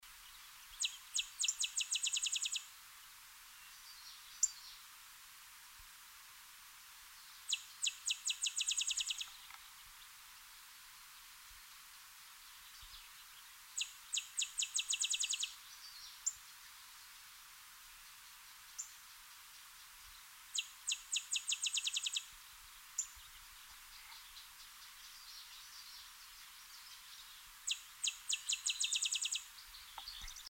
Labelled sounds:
Rufous-winged Sparrow (Peucaea carpalis)
- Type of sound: song
- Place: Lake Patagonia, Santa Cruz County, Arizona, United States
- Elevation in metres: 1200
- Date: 2016-08-20 06:30